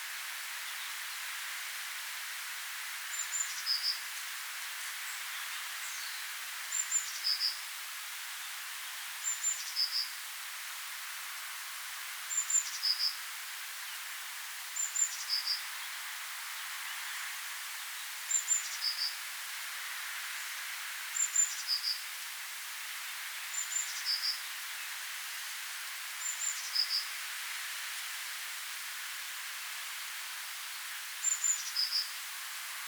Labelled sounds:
Eurasian Blue Tit (Cyanistes caeruleus)
- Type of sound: song